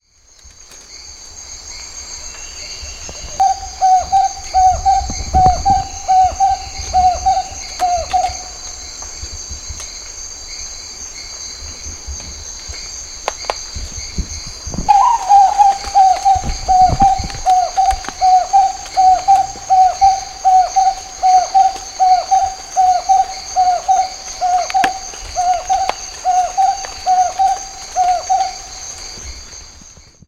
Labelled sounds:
Marbled Wood Quail (Odontophorus gujanensis)
- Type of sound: song
- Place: Presidente Figueiredo, Presidente Figueiredo, Amazonas, Brazil
- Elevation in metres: 110
- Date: 2017-10-16 09:30